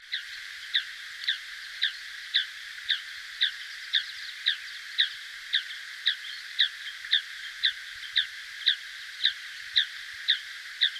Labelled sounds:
Neblina Tapaculo (Scytalopus altirostris)
- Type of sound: song
- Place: Bosque Unchog, Huánuco, Peru
- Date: 2008-07-29 06:30
- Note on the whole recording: ID certainty 100%. (Archiv. tape 533 side A track 84 seq. A)